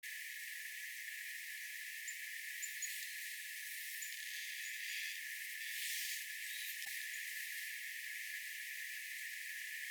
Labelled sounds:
Eurasian Treecreeper (Certhia familiaris)
- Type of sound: flight call
- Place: Cheboksary, gorod Cheboksary, Chuvash Republic, Russian Federation
- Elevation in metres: 140
- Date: 2014-03-11 15:00